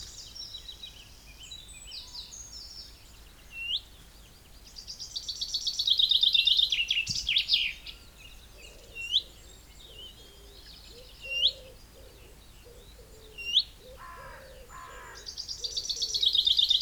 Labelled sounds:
Willow Warbler (Phylloscopus trochilus)
- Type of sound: call
- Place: Ryedale District (near West Lutton), North Yorkshire, England, United Kingdom
- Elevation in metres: 100
- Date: 2016-06-25 06:28
- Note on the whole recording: Willow warbler call ... not filtered ... open lavalier mics clipped to clothes pegs ... fastened to branch ... recorded close to nest site ... background noise ... time edited